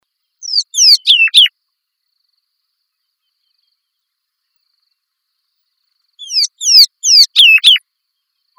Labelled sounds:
Rattling Cisticola (Cisticola chiniana)
- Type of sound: song
- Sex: male
- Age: adult
- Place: Bela-Bela Local Municipality (near Kgomo-Kgomo), Bosveld, Limpopo, South Africa
- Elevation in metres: 1000
- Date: 2020-12-12 06:30